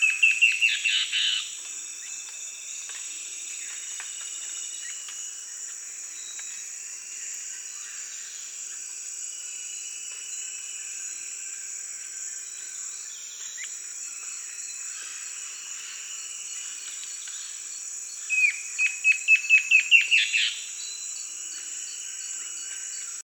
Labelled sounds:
Spix's Warbling Antbird (Hypocnemis striata)
- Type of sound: song